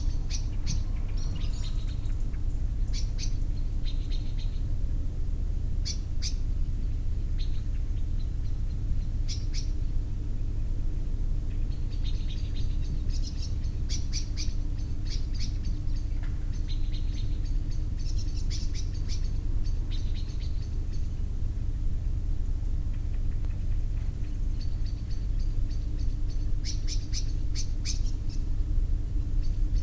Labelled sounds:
Common Blackbird (Turdus merula)